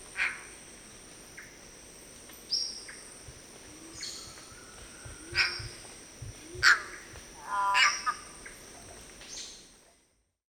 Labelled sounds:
Yellow-faced Myna (Mino dumontii)
- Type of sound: song